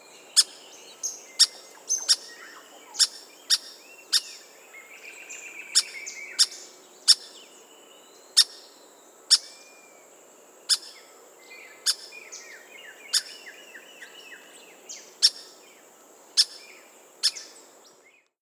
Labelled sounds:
Streaked Flycatcher (Myiodynastes maculatus)
- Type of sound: call
- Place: Gamboa, Colon province, Panama
- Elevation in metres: 30
- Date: 2019-01-30 09:15